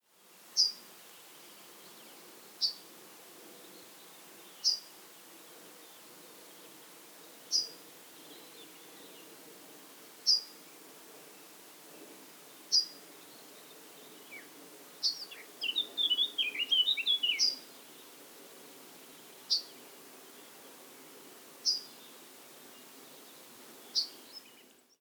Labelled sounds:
Yellowhammer (Emberiza citrinella)
- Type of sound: call
- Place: Mélagues, Aveyron, Occitanie, France
- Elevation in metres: 800
- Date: 2017-06-08 08:55